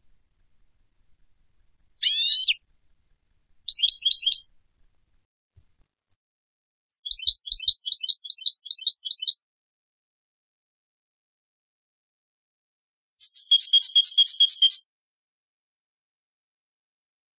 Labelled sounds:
European Goldfinch (Carduelis carduelis)
- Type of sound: song